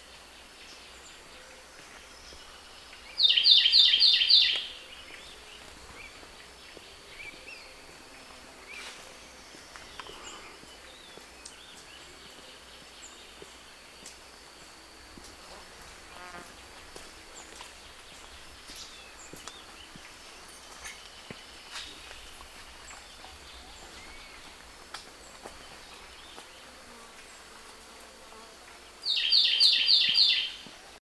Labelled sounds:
Carolina Wren (Thryothorus ludovicianus)
- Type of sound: song